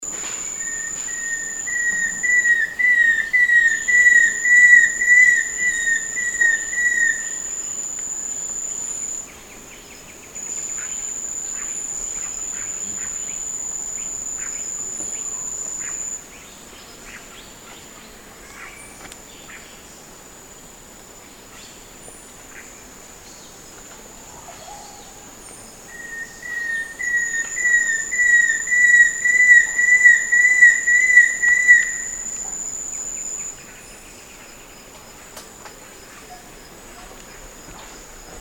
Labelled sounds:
Black-throated Antshrike (Frederickena viridis)
- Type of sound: song
- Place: Iwokrama Forest, Guyana
- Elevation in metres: 80
- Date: 2006-11-23 07:19
- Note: Male. Response to playback